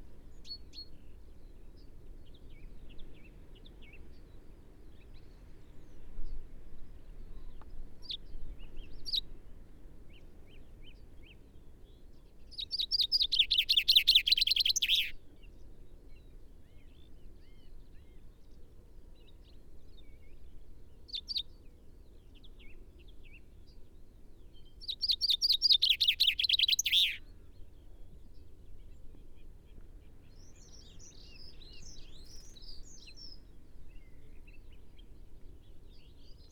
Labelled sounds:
Common Chaffinch (Fringilla coelebs)
- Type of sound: song